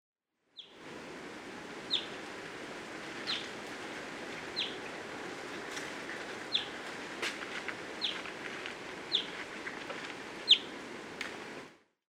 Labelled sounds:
Guianan Tyrannulet (Zimmerius acer)
- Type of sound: call
- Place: Hotel Remanso, Guaramiranga, Brazil
- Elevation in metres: 800
- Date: 2017-09-20 11:30